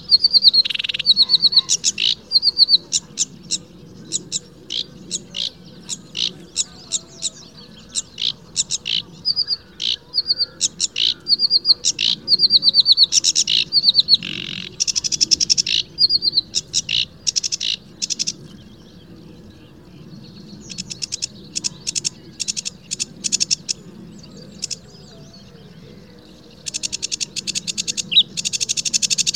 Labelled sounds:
Sedge Warbler (Acrocephalus schoenobaenus)
- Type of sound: song